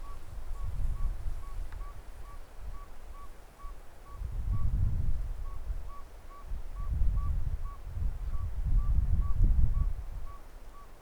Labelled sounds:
Northern Saw-whet Owl (Aegolius acadicus)
- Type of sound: song
- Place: Ellensburg, Kittitas County, Washington, United States
- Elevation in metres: 400
- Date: 2018-03-26 20:15
- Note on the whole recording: Unaltered audio from a single calling Northern Saw-whet Owl. The bird was calling from Sagebrush (Artemisia sp.) along a riparian corridor. A pair of Great Horned Owls and a lone Western Screech Owl were also heard calling at the same time. Due to the distance to these other species, only the Great Horned Owl can be heard, faintly, in the background of this recording. Slight wind and highway noise can be heard, but the dominant noise source is the nearby Yakima River. The recording was made on an Olympus LS-10 Linear PCM microphone